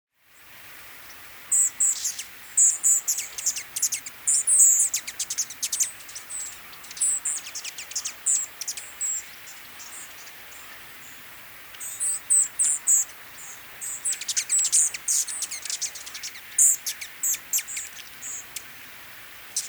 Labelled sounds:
Allen's Hummingbird (Selasphorus sasin)
- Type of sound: flight call
- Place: Tijuana Slough National Wildlife Refuge visitor center, Imperial Beach, San Diego County, California, United States
- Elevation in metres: 0
- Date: 2021-12-04 11:11
- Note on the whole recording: a few interacting at flowers